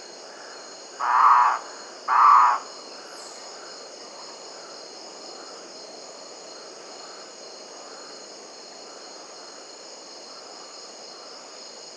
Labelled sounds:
Sunda Frogmouth (Batrachostomus cornutus)
- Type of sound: call